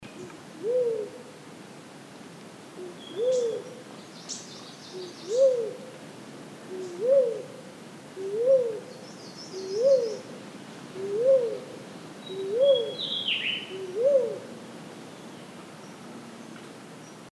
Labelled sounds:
Barred Cuckoo-Dove (Macropygia unchall)
- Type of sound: song
- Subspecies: minor
- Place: Mt Bidoup peak, Vietnam
- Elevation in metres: 2200
- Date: 2014-03-05 17:08
- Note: Same bird as XC200832